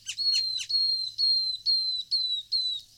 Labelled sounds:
Northern Beardless Tyrannulet (Camptostoma imberbe)
- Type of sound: song
- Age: adult
- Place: Cerca de Maviri, Ahome, Sinaloa, Mexico
- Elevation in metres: 0
- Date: 2020-07-04 10:00